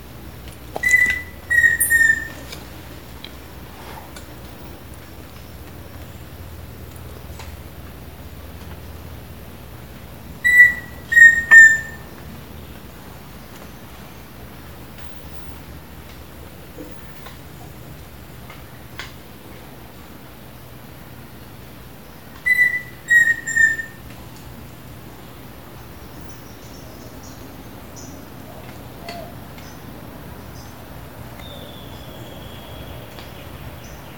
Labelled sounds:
Black-faced Antthrush (Formicarius analis)
- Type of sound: song
- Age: adult
- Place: El Valle de Toledo, Antioquia, Colombia
- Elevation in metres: 800
- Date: 2020-11-18 08:00